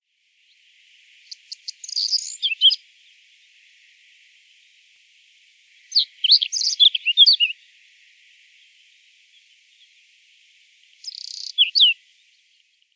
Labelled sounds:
Whinchat (Saxicola rubetra)
- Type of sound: song
- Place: Volkerswurth-Ost, Dithmarschen, Schleswig-Holstein, Germany
- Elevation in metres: 0
- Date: 2012-06-11
- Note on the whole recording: in degenerated bog with pastures, ditches and shrubs. Parts with Emberiza schoeniclus omitted. Remark the imitation of Miliaria calandra at the beginning and at the end!